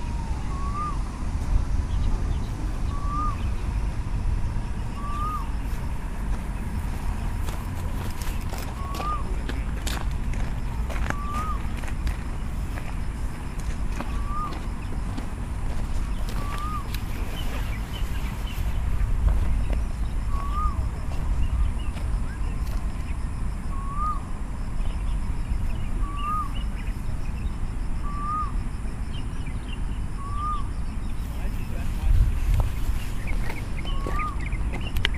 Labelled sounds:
Asian Koel (Eudynamys scolopaceus)
- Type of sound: call